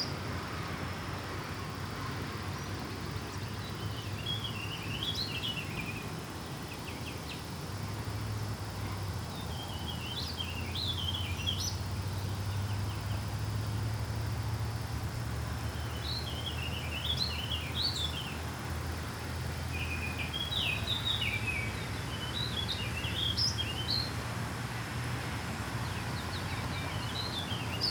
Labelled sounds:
Warbling Vireo (Vireo gilvus)
- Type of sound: "dawn" song